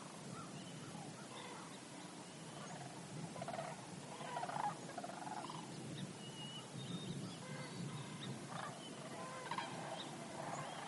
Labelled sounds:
Sandhill Crane (Antigone canadensis)
- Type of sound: call